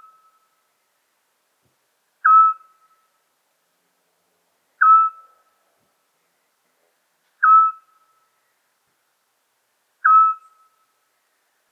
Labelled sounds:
Eurasian Scops Owl (Otus scops)
- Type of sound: song